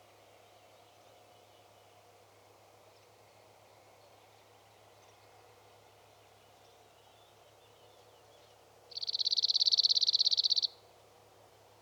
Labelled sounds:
Cirl Bunting (Emberiza cirlus)
- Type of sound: song